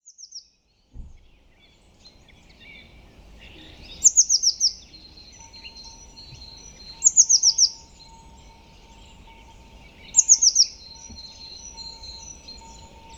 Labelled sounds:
Eurasian Blue Tit (Cyanistes caeruleus)
- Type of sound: song
- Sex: male
- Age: adult
- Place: Paludi, Province of Cosenza, Calabria, Italy
- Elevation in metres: 280
- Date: 2024-02-13 16:38